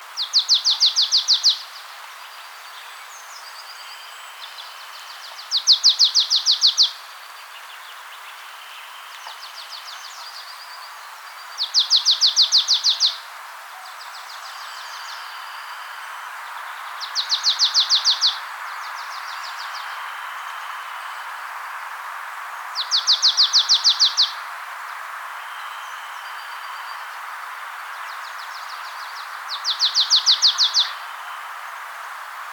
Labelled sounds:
Marsh Tit (Poecile palustris)
- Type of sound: song
- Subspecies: palustris
- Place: Germany Schlosspark Buch, Berlin, Germany
- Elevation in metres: 60
- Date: 2013-03-24 8:23